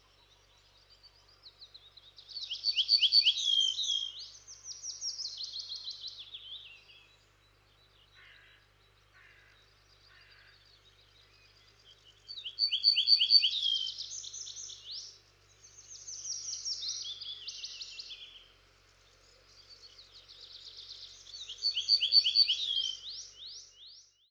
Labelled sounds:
Ortolan Bunting (Emberiza hortulana)
- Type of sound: song